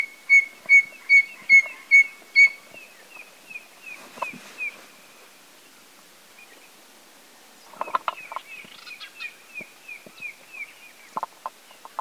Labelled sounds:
Red-crested Korhaan (Lophotis ruficrista)
- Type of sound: song
- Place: Wolmaransstad, Southern DC, North West, South Africa
- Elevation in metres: 1500
- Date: 2016-05-01 06:00